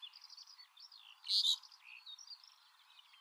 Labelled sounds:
Corn Bunting (Emberiza calandra)
- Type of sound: call
- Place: Dahme-Spreewald (near Heidesee), Brandenburg, Germany
- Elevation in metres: 40
- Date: 2020-05-29 05:32